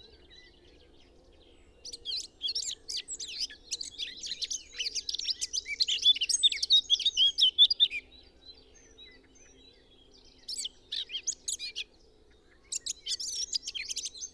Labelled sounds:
Eurasian Blackcap (Sylvia atricapilla)
- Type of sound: song